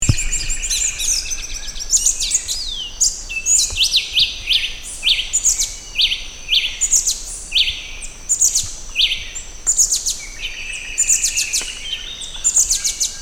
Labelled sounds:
Ochre-breasted Tanager (Chlorothraupis stolzmanni)
- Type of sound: dawnsong
- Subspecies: stolzmanni
- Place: Rio Silanche, Pedro Vicente Maldonado, Pichincha, Ecuador
- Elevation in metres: 400
- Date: 2008-01-14 06:10